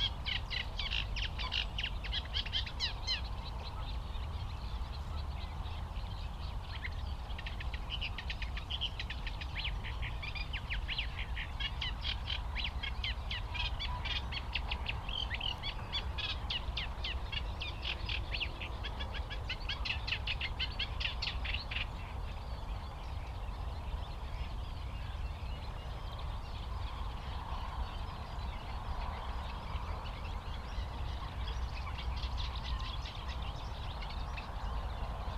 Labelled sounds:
Eurasian Reed Warbler (Acrocephalus scirpaceus)
- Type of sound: song